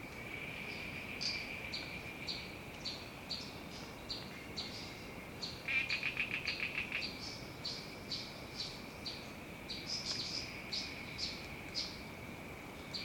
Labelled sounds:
Common Bush Tanager (Chlorospingus flavopectus)